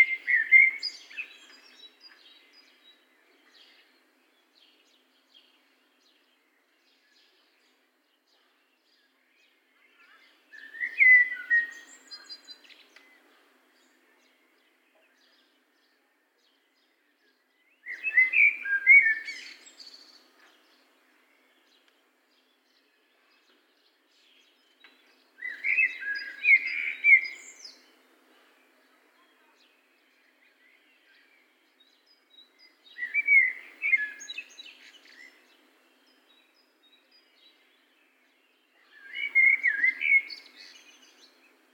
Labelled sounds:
Common Blackbird (Turdus merula)